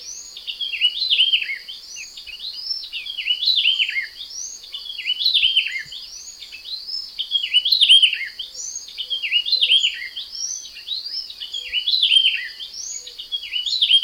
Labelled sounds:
Russet-capped Tesia (Tesia everetti)
- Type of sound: song
- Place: Kisol, Flores, Indonesia
- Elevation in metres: 160
- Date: 2015-06-24 08:00